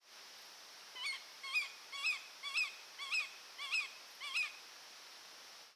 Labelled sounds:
Tawny Owl (Strix aluco)
- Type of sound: call
- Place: Hochtaunuskreis (near Kronberg im Taunus), Darmstadt, Hessen, Germany
- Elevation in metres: 800
- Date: 2020-08-19 23:00